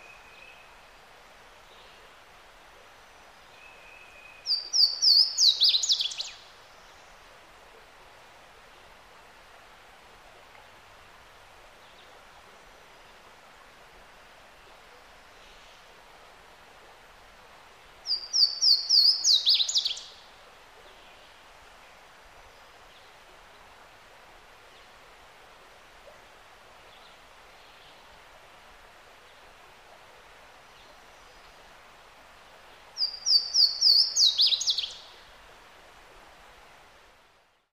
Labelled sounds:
Louisiana Waterthrush (Parkesia motacilla)
- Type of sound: song